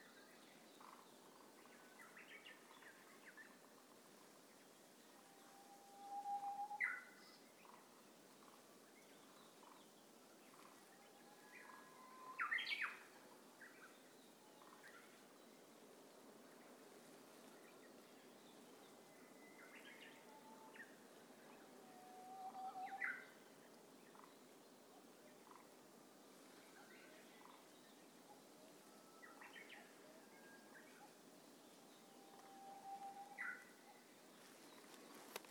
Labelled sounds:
Japanese Bush Warbler (Horornis diphone)